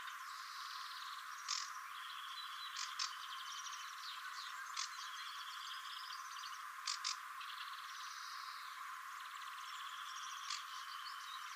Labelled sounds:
Sedge Warbler (Acrocephalus schoenobaenus)